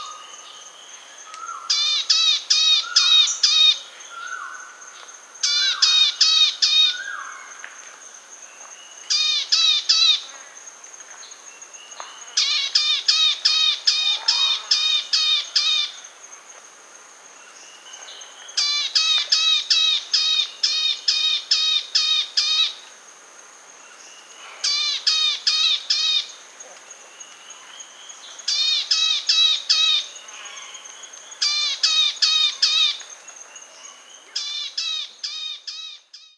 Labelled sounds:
Rufous-tailed Tailorbird (Orthotomus sericeus)
- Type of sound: call